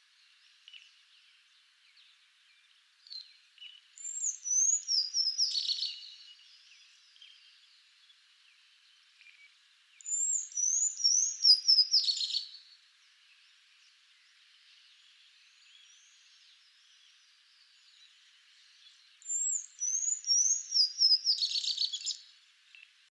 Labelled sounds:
Sayaca Tanager (Thraupis sayaca)
- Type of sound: song